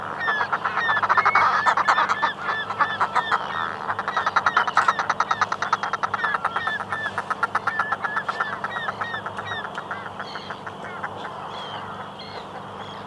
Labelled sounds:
Northern Fulmar (Fulmarus glacialis)
- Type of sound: call, song
- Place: Grundarfjörður, Iceland
- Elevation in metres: 0
- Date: 2018-07-17 22:00